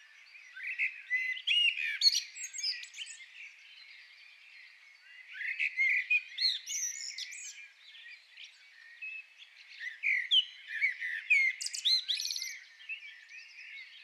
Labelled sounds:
Common Blackbird (Turdus merula)